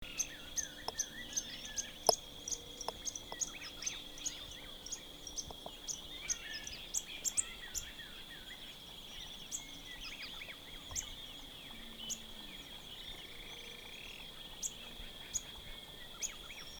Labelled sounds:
Rufous-fronted Thornbird (Phacellodomus rufifrons)
- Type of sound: call
- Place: Eunápolis, Bahia, Brazil
- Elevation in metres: 200
- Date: 2013-08-15 06:30